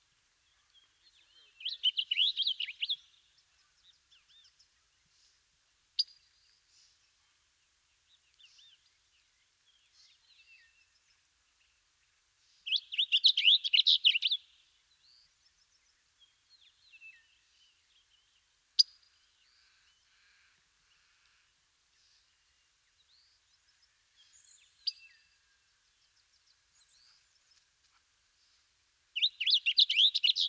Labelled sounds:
Blue Grosbeak (Passerina caerulea)
- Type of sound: call, song
- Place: Santiago Etla, San Pablo Etla, Oaxaca, Mexico
- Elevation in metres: 1700
- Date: 2021-03-16 08:00